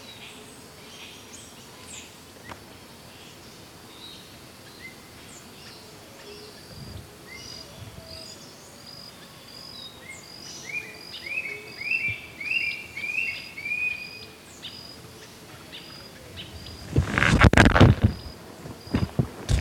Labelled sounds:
Bright-rumped Attila (Attila spadiceus)